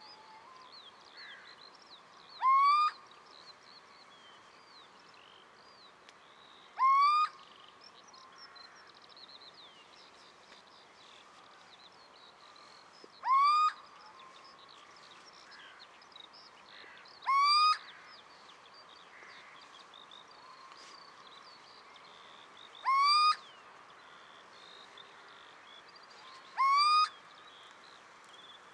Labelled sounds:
Little Owl (Athene noctua)